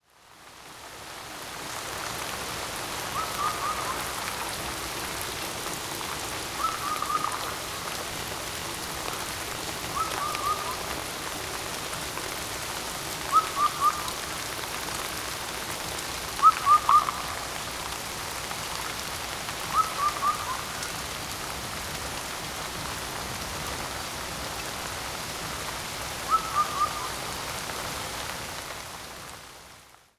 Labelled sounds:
Indian Cuckoo (Cuculus micropterus)
- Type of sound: song
- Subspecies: micropterus
- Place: Haiwan Forest Park, Fengxian, Shanghai, China
- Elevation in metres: 0
- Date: 2023-06-17 07:53